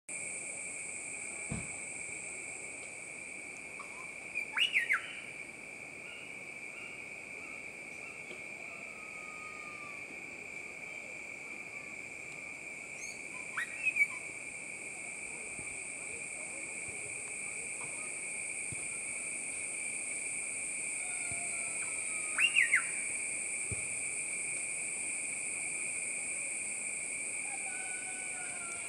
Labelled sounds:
Rufous Shrikethrush (Colluricincla rufogaster)
- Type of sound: song
- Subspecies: griseata
- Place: Goldsborough, Queensland, Australia
- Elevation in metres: 60
- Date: 2014-03-16 12:30